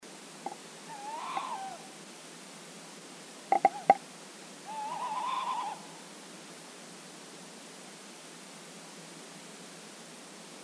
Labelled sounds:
Tawny Owl (Strix aluco)
- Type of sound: song
- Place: Haunstetter Wald, Schwaben, Bayern, Germany
- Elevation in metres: 500
- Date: 2017-06-26 21:30
- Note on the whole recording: Point 164. Editing: Some amplification. Equipment: Olympus WS-822 digital recorder with Audio-technica ATR 6550 shotgun